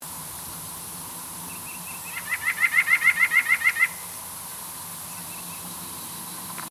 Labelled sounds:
White-breasted Nuthatch (Sitta carolinensis)
- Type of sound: song
- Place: 10043 Sayersbrook Road, Washington County, Missouri, United States
- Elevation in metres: 280
- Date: 2021-01-24 11:00
- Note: About 10-15m away in tree on edge of weedy field